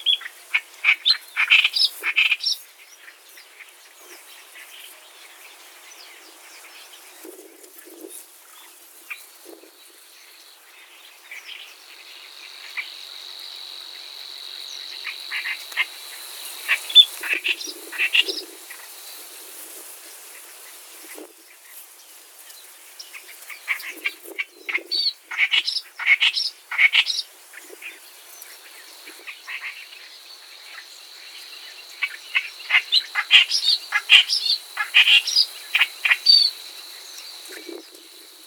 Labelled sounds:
Clamorous Reed Warbler (Acrocephalus stentoreus)
- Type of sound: song